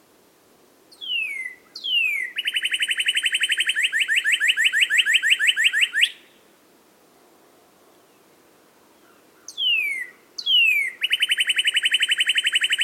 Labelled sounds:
Northern Cardinal (Cardinalis cardinalis)
- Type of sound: song